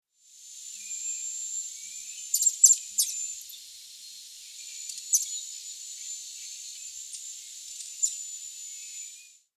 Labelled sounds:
White-necked Jacobin (Florisuga mellivora)
- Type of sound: call
- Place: RNA El Paujil, Santander, Colombia
- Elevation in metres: 310
- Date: 2011-02-03 11:00